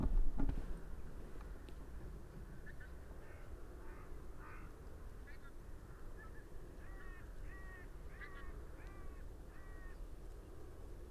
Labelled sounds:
Pink-footed Goose (Anser brachyrhynchus)
- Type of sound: call, flight call
- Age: adult
- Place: Ryedale District, (near Helperthorpe), North Yorkshire, England, United Kingdom
- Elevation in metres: 80
- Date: 2019-10-30 07:56
- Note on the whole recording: Pink-footed geese call ... parabolic ... not filtered ... background noise